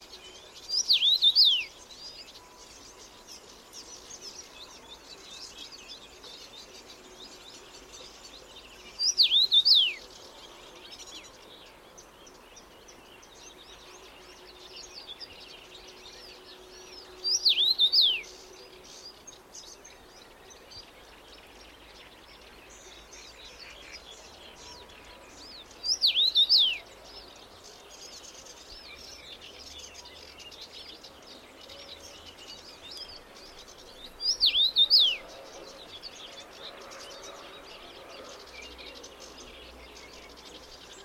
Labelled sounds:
Common Rosefinch (Carpodacus erythrinus)
- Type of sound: song
- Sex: male
- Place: Krynica Morska, nowodworski, pomorskie, Poland
- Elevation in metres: 0
- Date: 2015-05-29 08:00
- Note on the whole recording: Nagranie lekko odszumione oraz użyto filtru normalizuj. Samiec śpiewający około 2 metrów nad ziemią